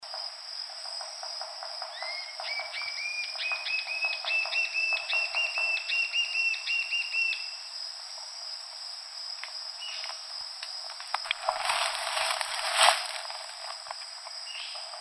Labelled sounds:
Bronzy Jacamar (Galbula leucogastra)
- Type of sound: song
- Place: Brazil Tapauá, Amazonas, Brazil
- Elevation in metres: 70
- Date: 2012-08-09 09:00